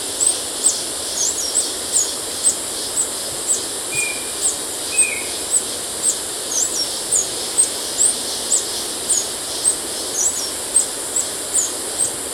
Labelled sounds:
Stripe-throated Hermit (Phaethornis striigularis)
- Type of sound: song